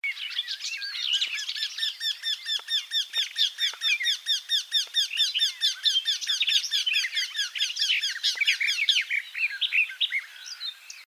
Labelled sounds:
Eurasian Wryneck (Jynx torquilla)
- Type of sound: song
- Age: adult
- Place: Way N of "Schwedter Querfahrt" from Lock to Oder, Germany
- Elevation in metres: 0
- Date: 2021-05-16 13:14